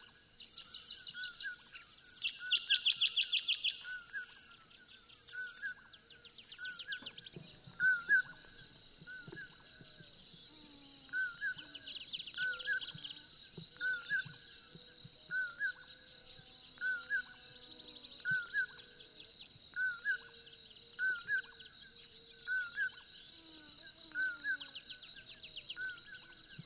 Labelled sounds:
Common Poorwill (Phalaenoptilus nuttallii)